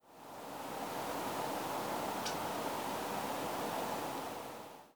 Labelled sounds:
Common Starling (Sturnus vulgaris)
- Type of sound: nocturnal flight call
- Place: Monument A Georges Brugmann (near Jette), Bruxelles, Belgium
- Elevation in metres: 40
- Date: 2019-11-05 02:23
- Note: Editing: +20 db NFC-recording Could this be a bird sound?